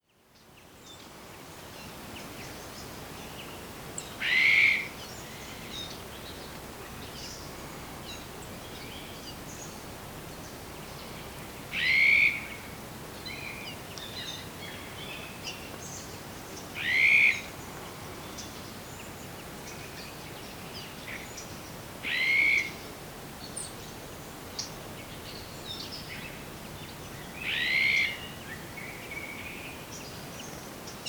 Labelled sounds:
Iberian Magpie (Cyanopica cooki)
- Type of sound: flight call, song
- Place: Santo Estêvão, Tavira, Faro, Portugal
- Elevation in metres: 10
- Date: 2019-11-18 16:40